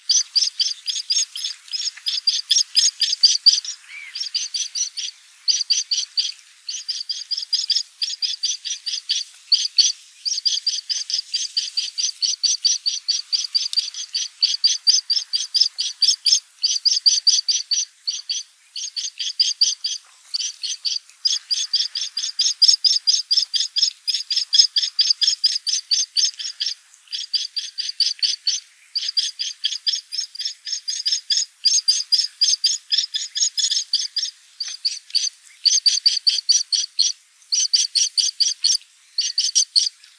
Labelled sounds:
Sandwich Tern (Thalasseus sandvicensis)
- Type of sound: call
- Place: Hyères, Var, Provence-Alpes-Côte d'Azur, France
- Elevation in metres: 0
- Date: 2017-03-16 14:00